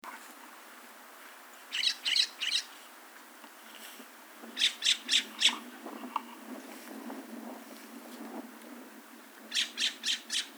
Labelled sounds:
Woodhouse's Scrub Jay (Aphelocoma woodhouseii)
- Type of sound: call
- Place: Garden of the Gods, Colorado Springs, El Paso County, Colorado, United States
- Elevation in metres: 1900
- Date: 2017-01-01 10:04